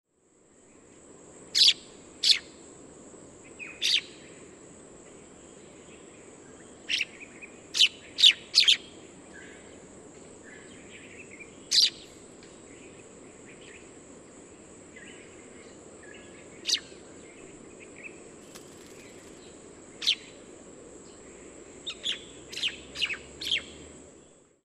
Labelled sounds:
Jungle Myna (Acridotheres fuscus)
- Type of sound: call
- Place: Upolu, Vailima, Villa Vailima, Western Samoa
- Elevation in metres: 190
- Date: 2012-07-13 15:08
- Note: Birds calling from treetop in secondary forest